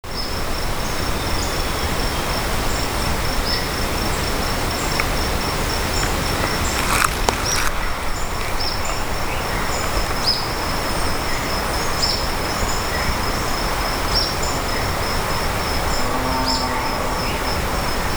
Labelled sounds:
Grey Elaenia (Myiopagis caniceps)
- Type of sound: call
- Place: RPPN Serra Bonita, Camacan, Bahia., Brazil
- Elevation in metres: 850
- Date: 2015-07-27 13:37
- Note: High up in a tree, not in mixed flock